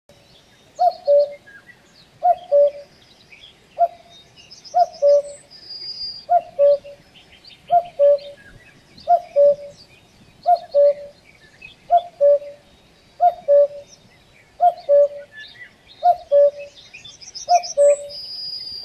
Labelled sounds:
Common Cuckoo (Cuculus canorus)
- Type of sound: song
- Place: Dahme-Spreewald (near Heidesee), Brandenburg, Germany
- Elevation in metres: 40
- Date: 2015-06-01 05:30